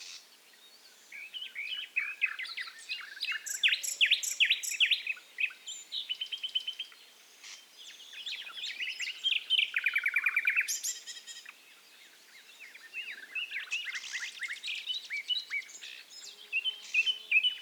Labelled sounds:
Common Nightingale (Luscinia megarhynchos)
- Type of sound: song